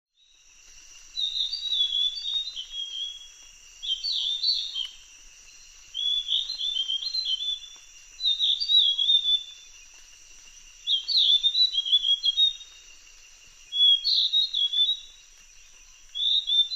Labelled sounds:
Forest Robin (Stiphrornis erythrothorax)
- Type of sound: song
- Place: Ankasa NR, Ghana
- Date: 2022-03-27 08:00